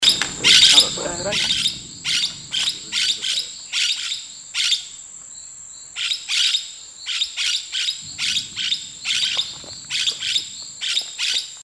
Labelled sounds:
Blue-headed Parrot (Pionus menstruus)
- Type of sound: call
- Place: Las Esquinas Rainforest Lodge, Puntarenas, Costa Rica
- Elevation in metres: 150
- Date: 2012-07-03
- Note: two birds in a dead snag